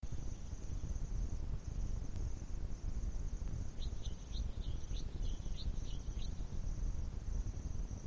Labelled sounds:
Red-faced Cisticola (Cisticola erythrops)
- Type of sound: song
- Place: Lake Victoria Serena Resort, Kyadondo, Mpigi, Central Region, Uganda
- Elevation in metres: 1200
- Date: 2014-06-17 18:30